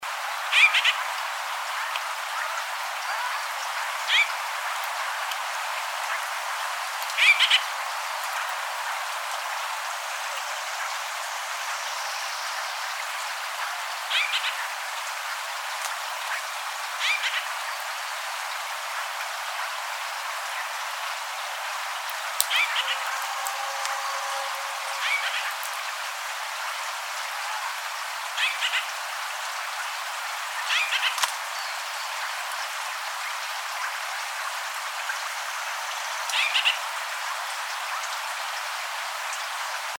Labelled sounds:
White-winged Grosbeak (Mycerobas carnipes)
- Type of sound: call
- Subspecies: carnipes
- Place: Bei Mu-Ping area, Wolong-Balang Shan highway, Sichuan, China
- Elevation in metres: 3250
- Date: 2006-04-27 13:00